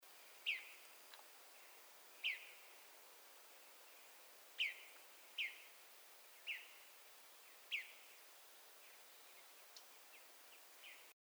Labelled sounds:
Western Bluebird (Sialia mexicana)
- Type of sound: call, flight call
- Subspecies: anabelae
- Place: La Corona Arriba, Sierra San Pedro Martir, Baja California, Mexico
- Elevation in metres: 2500
- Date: 2012-08-17 06:48
- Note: for subspecies see, e.g., Grinnell, Unitt; first two calls perched, then in flight